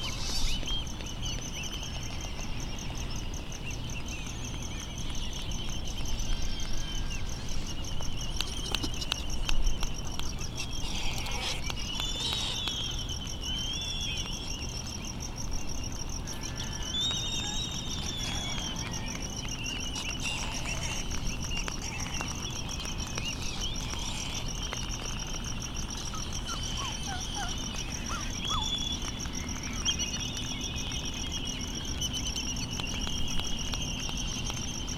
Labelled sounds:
Laysan Albatross (Phoebastria immutabilis)